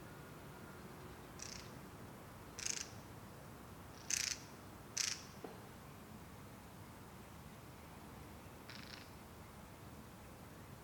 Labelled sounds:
Mistle Thrush (Turdus viscivorus)
- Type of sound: flight call
- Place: Gmina Rydzyna (near Kłoda), leszczyński, Greater Poland Voivodeship, Poland
- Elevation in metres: 100
- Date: 2022-01-02 10:18